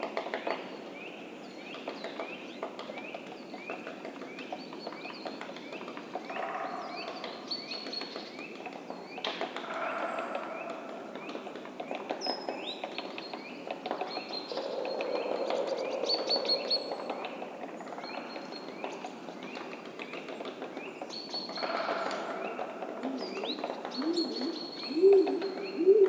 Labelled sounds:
Stock Dove (Columba oenas)
- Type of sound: song